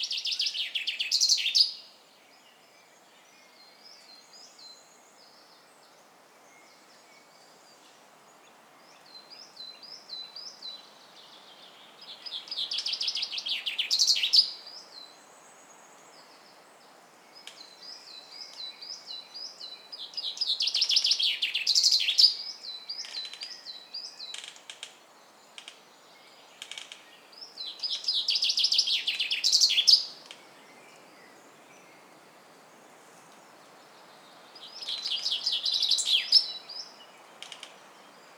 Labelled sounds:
Common Chaffinch (Fringilla coelebs)